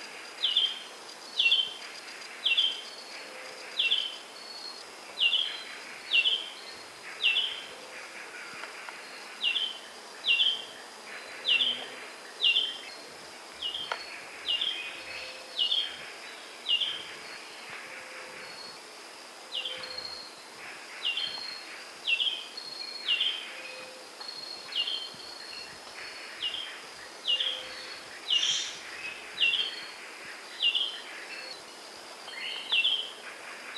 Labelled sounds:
Guianan Tyrannulet (Zimmerius acer)